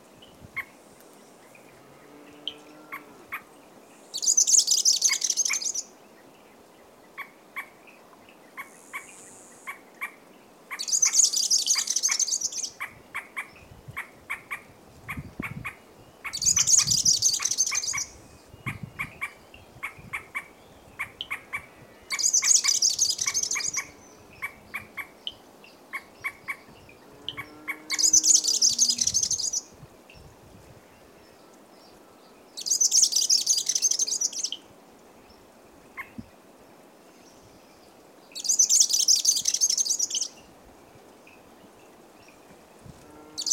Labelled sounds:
Black Flowerpiercer (Diglossa humeralis)
- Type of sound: song